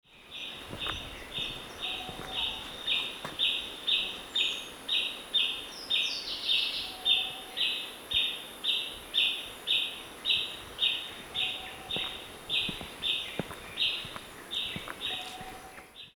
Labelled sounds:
Yellow-whiskered Greenbul (Eurillas latirostris)
- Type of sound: alarm call
- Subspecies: latirostris
- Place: Gatwamba Forest, Kenya
- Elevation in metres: 2300
- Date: 2015-11-02 12:00